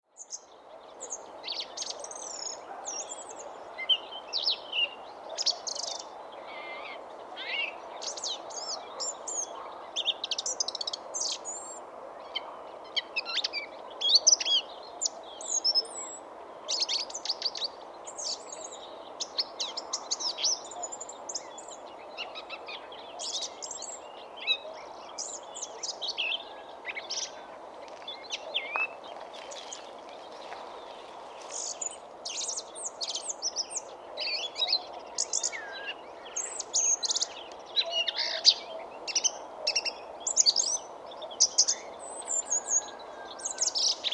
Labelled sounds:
Song Thrush (Turdus philomelos)
- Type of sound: song, subsong
- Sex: male
- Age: adult
- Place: Sisalde, Ames, A Coruña, Galicia, Spain
- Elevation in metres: 30
- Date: 2023-02-11 18:30
- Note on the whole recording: Low in volume song with shrill phrases, without fluty notes, and few repetitions. Similar than XC699024